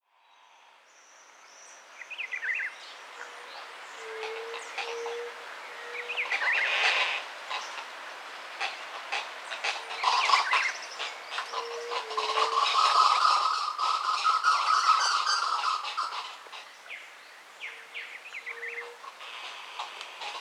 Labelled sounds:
Greater Ani (Crotophaga major)
- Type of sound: call, song
- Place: Finca Altamira, Vereda Guaracuara, San Luis de Palenque, Casanare, Colombia
- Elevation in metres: 170
- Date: 2012-07-14 07:15